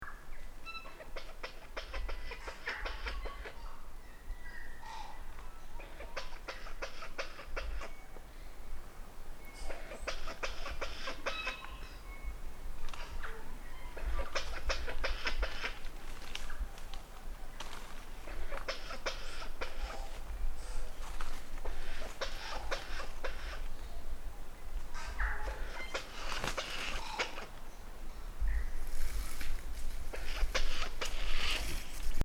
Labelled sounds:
New Zealand Kaka (Nestor meridionalis)
- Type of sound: call
- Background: Tui (Prosthemadera novaeseelandiae)
- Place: Mangatutu, Pureora Forest, New Zealand
- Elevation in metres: 595
- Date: 2009-06-25 8:10
- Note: juvenile?